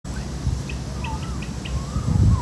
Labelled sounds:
Blue-tailed Bee-eater (Merops philippinus)
- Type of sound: call
- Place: Tambon Bang Rak Noi, Amphoe Mueang Nonthaburi, Chang Wat Nonthaburi, Thailand
- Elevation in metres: 10
- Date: 2017-12-24 17:00
- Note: Call while eating bee,literally